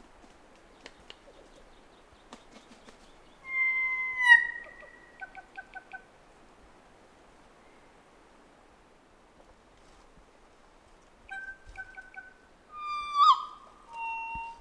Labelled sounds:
North Island Kokako (Callaeas wilsoni)